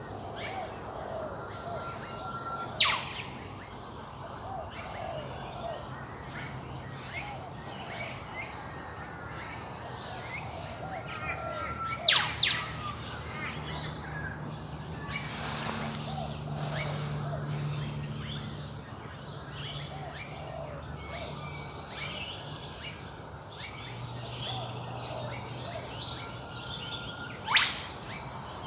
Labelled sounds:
Eastern Whipbird (Psophodes olivaceus)
- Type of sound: song
- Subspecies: olivaceus
- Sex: male
- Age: adult
- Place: Albany Creek, Moreton Bay Region, Queensland, Australia
- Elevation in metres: 40
- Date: 2020-10-05 05:29